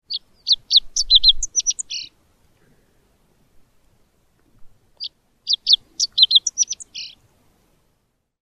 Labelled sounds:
Tibetan Bunting (Emberiza koslowi)
- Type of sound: song
- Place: Nangqen, China
- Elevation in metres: 4000
- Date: 2010-06-26
- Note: Song by male